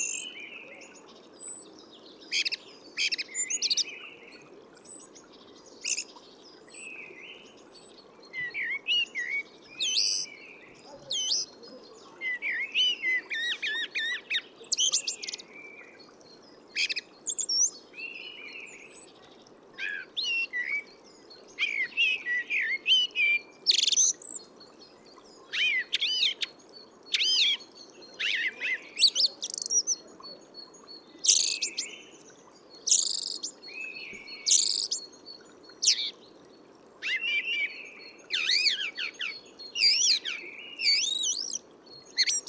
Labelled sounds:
Common Blackbird (Turdus merula)